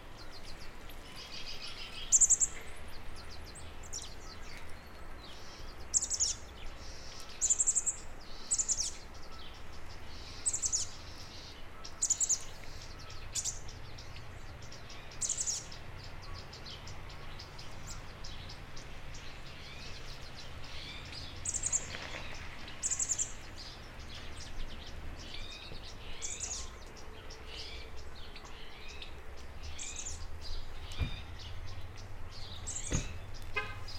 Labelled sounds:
Chestnut-backed Chickadee (Poecile rufescens)
- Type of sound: call